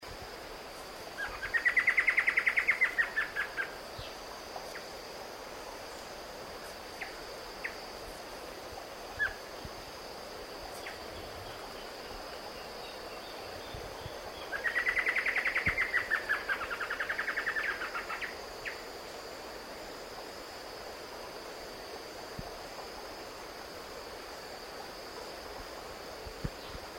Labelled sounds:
Large-billed Antwren (Herpsilochmus longirostris)
- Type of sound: song
- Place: Emas National Park, Goias state, Brazil
- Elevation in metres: 900
- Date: 2009-05-02